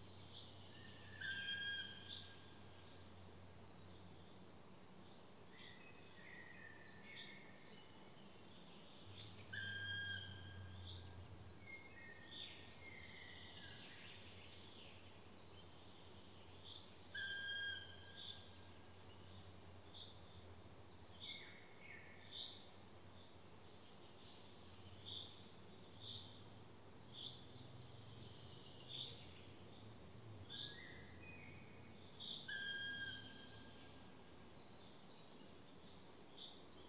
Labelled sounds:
Black Woodpecker (Dryocopus martius)